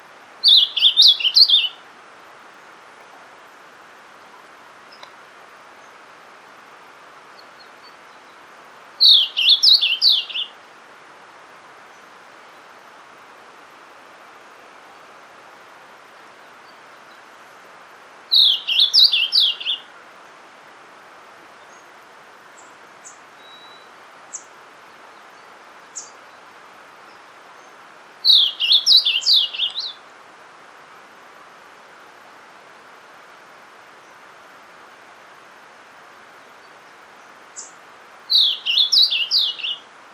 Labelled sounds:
Blackish-blue Seedeater (Amaurospiza moesta)
- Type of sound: song
- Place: Santa Rita do Novo Destino, Goiás, Chácara Jayrson, Brazil
- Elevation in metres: 500
- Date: 2022-05-04 8:33